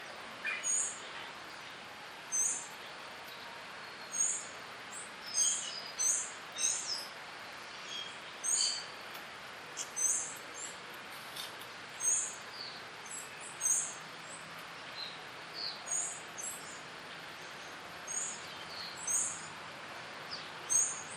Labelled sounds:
Palm Tanager (Thraupis palmarum)
- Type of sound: call
- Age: nestling
- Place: Caldas Novas-Goiás: Pousada Jardim das Primaveras, Brazil
- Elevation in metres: 700
- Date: 2022-08-26 8:43